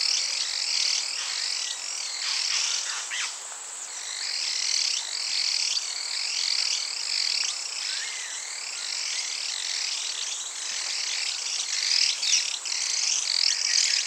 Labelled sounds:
Chestnut-fronted Helmetshrike (Prionops scopifrons)
- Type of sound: call